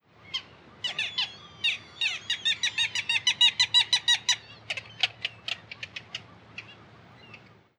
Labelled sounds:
Little Gull (Hydrocoloeus minutus)
- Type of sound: alarm call, call
- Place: Lövöbådan, Västerbottens län, Sweden
- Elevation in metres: 0
- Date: 2022-05-14 07:00